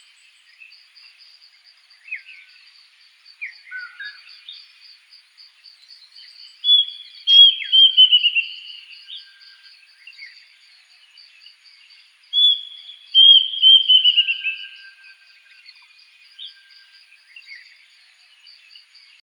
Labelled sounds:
Plaintive Cuckoo (Cacomantis merulinus)
- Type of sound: song